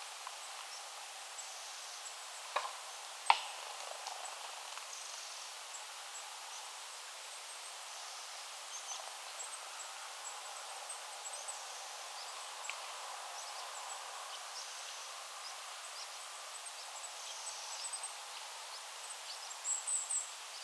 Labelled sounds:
Goldcrest (Regulus regulus)